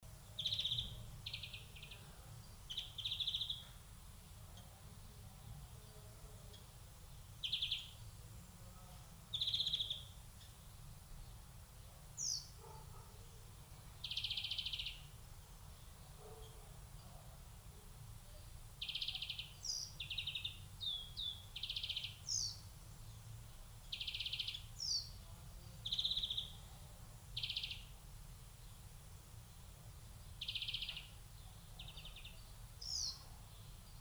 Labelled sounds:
European Greenfinch (Chloris chloris)
- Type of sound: song
- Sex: male
- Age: adult
- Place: Córdoba, Córdoba, Andalucía, Spain
- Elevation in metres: 130
- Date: 2018-03-26
- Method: in the hand
- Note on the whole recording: cantando en mi azotea. tantas especies de aves frecuentan mi edificio porque cerca hay un palacio con una gran zona ajardinada